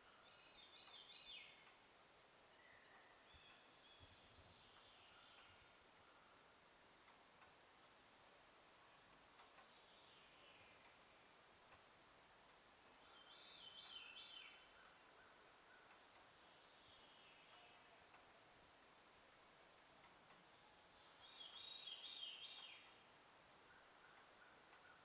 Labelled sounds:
Veery (Catharus fuscescens)
- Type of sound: song